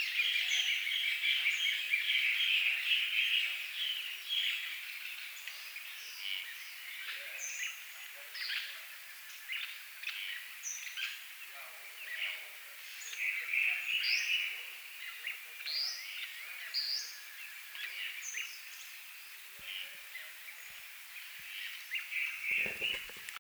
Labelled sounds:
Green-billed Toucan (Ramphastos dicolorus)
- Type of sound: song